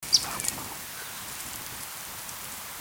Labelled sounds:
Eastern Bonelli's Warbler (Phylloscopus orientalis)
- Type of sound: call
- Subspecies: orientalis
- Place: Mount Davras, Eğirdir, Turkey
- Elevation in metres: 1280
- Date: 2007-04-28 16:00
- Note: Adult foraging in leafless oaks